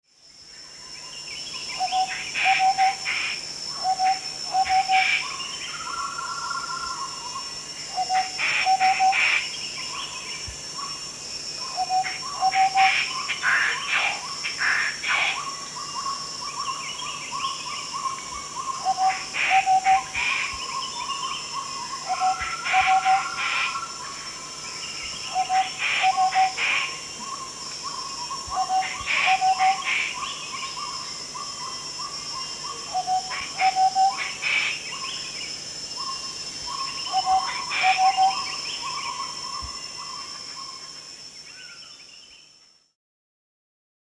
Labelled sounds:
Fluffy-backed Tit-Babbler (Macronus ptilosus)
- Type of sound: call, song
- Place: Borneo Rainforest Lodge, Danum Valley, Sabah, Borneo, Malaysia
- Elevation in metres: 240